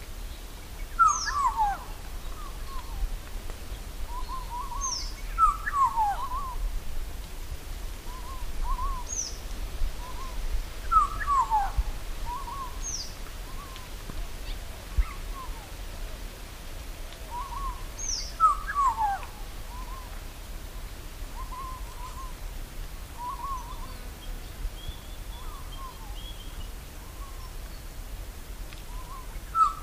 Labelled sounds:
Timor Oriole (Oriolus melanotis)
- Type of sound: song